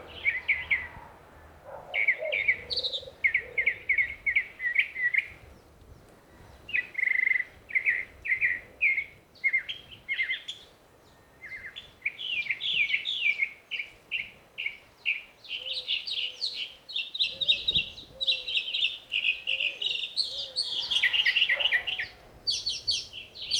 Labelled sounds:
Northern Mockingbird (Mimus polyglottos)